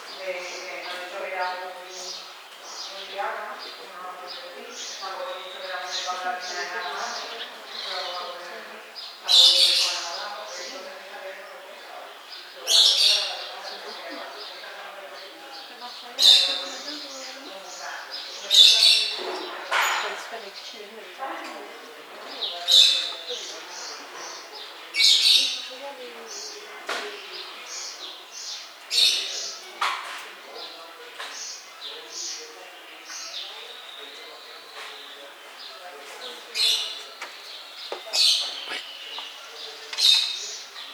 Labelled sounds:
Rosy-faced Lovebird (Agapornis roseicollis)
- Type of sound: call